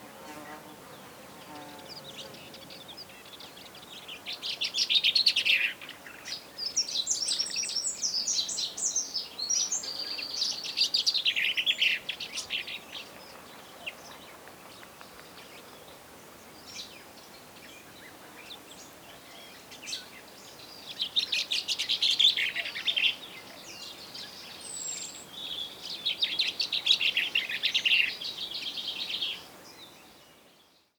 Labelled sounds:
Common Chaffinch (Fringilla coelebs)